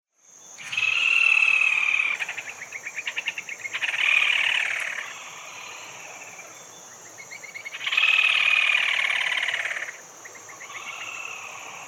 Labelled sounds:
Ruddy Crake (Laterallus ruber)
- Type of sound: song
- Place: Laguna Lachuá National Park, Alta Verapaz, Guatemala
- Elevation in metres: 200
- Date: 2008-09-22 06:30